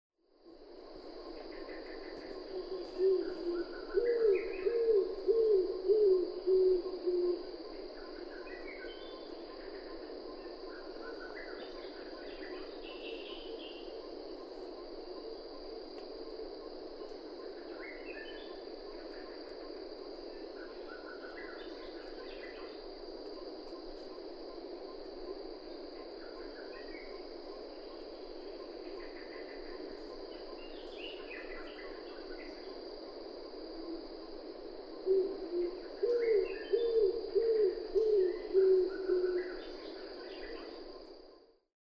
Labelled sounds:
Western Bronze-naped Pigeon (Columba iriditorques)
- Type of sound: song
- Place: Buhoma, Bwindi Impenetrable Forest, Uganda
- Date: 2022-06-26 08:00